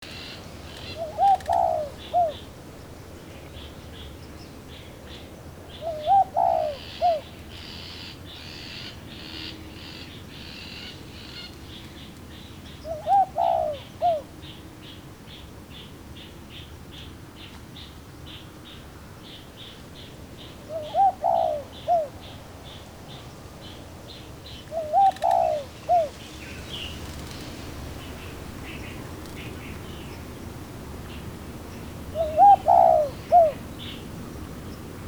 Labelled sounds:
Spotted Dove (Spilopelia chinensis)
- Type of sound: song
- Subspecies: chinensis
- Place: “ Near Cixi” Hangzhou Bay Wetlands Centre, China
- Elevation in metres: 5
- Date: 2010-10-09 10:00